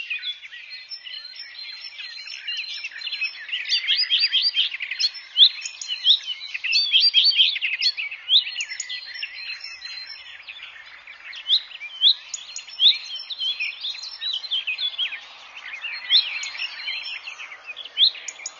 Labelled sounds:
Blyth's Reed Warbler (Acrocephalus dumetorum)